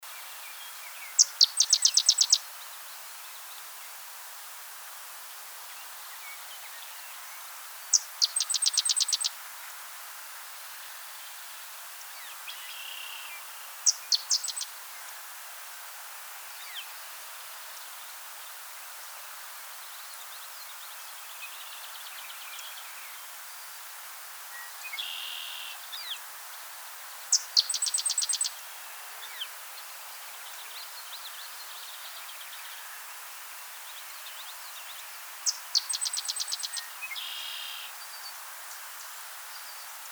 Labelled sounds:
Grass Wren (Cistothorus platensis)
- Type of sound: song
- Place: Fermilab, DuPage County, Illinois, United States
- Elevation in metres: 220
- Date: 2016-05-24 17:48